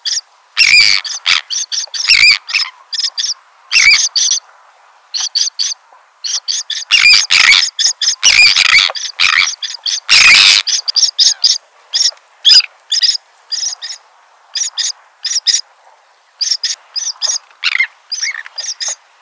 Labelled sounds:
Sandwich Tern (Thalasseus sandvicensis)
- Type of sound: call, flight call
- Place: Hyères, Var, Provence-Alpes-Côte d'Azur, France
- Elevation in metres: 0
- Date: 2017-03-16 14:00